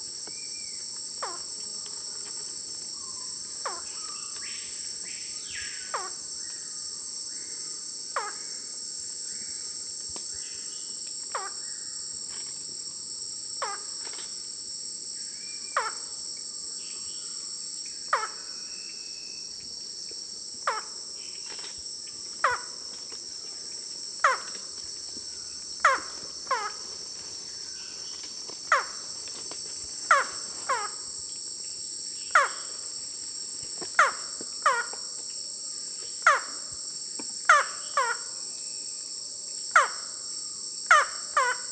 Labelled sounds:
Cryptic Forest Falcon (Micrastur mintoni)
- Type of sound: call, song
- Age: adult
- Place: Parque Nacional da Amazonia, Itaituba, State of Pará, Brazil
- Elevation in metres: 100
- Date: 2023-06-17 07:30